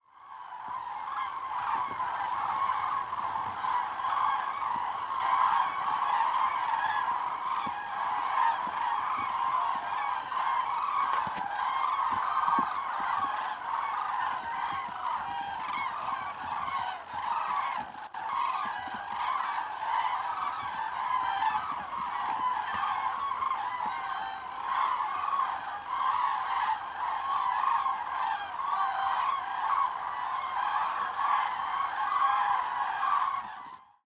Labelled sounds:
Common Crane (Grus grus)
- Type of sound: call
- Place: Saint-Arailles, Gers, Occitanie, France
- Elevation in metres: 170
- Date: 2020-02-28 17:00
- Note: Last Friday we had the Big One. Crossing the Pyrenees. Flying V's all over heading South. People here look up, it's a must-see ( and a must-hear!) Over a thousand we guess. For some reason they gather above our house, indecisive it seems. Circling for a few minutes and than they moved on